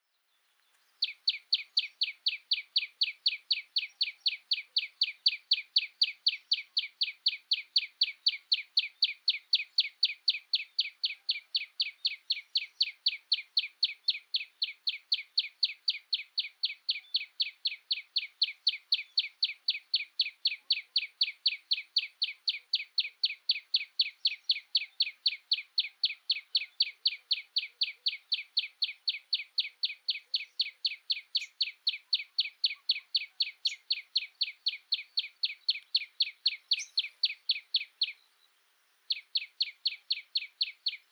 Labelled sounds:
Common Tailorbird (Orthotomus sutorius)
- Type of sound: song
- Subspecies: maculicollis
- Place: Nong Pen, Vientiane Prefecture, Laos
- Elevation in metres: 170
- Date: 2020-05-03 06:30
- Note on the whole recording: Same bird as XC555514, different song type